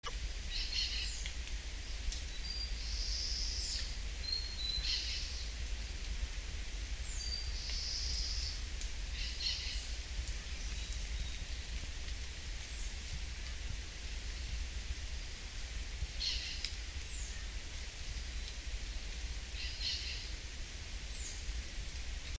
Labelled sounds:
Plain Parakeet (Brotogeris tirica)
- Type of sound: song
- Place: Ribeirão Quati, Parque Nacional da Serra do Itajaí, Indaial, Santa Catarina, Brazil
- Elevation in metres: 600
- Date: 2009-09-23